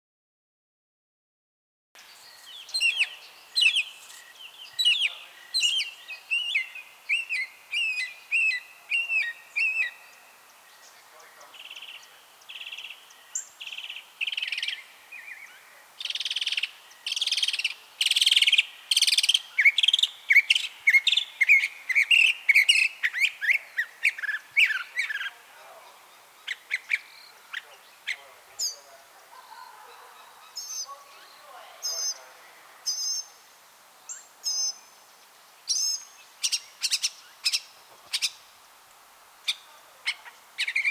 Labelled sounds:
Northern Mockingbird (Mimus polyglottos)
- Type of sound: song
- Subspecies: polyglottos
- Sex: male
- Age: adult
- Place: Ventana Canyon, Pima County, Arizona, United States
- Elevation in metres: 1100
- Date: 2022-10-03 08:30
- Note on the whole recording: Normalized and lightly HP filtered with OcenAudio. Singing from top of a bare tree, 10m off the ground. Habitat was an example of isolated Madrean Pine-Oak woodlands along an intermittent stream. Individual was counter-singing with another distant, presumable male